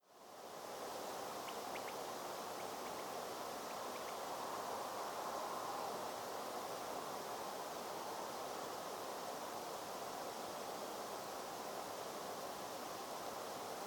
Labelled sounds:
Common Quail (Coturnix coturnix)
- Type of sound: nocturnal flight call
- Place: Tarnos, Landes, Nouvelle-Aquitaine, France
- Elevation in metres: 40
- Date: 2022-05-21 04:48